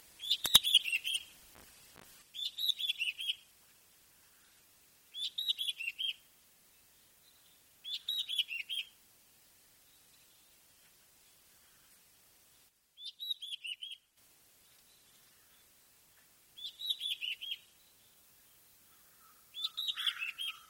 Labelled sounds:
Mountain Wren-Babbler (Gypsophila crassa)
- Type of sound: song
- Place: Mount Kinabalu, Mempening Trail, Sabah, Borneo, Malaysia
- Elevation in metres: 1700
- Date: 2015-04-08 15:00